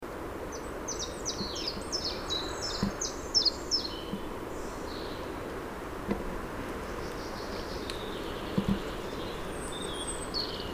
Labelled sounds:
Common Chiffchaff (Phylloscopus collybita)
- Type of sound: song
- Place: Birch Lake (jezioro Brzeziczno), Poland
- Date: 2011-04-09 11:00